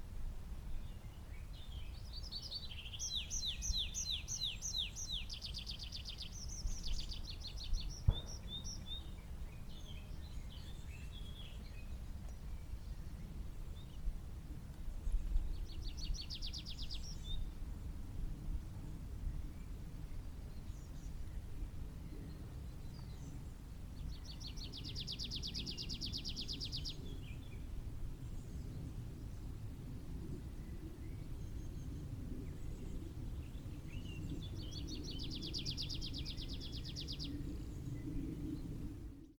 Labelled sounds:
Tree Pipit (Anthus trivialis)
- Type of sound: song